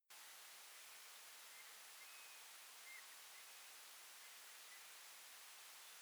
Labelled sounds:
Eurasian Stone-curlew (Burhinus oedicnemus)
- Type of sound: call, flight call, nocturnal flight call
- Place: Beaucamps-Ligny, Nord, Hauts-de-France, France
- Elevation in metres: 40
- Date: 2020-04-06 02:22
- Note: Several calls in the distance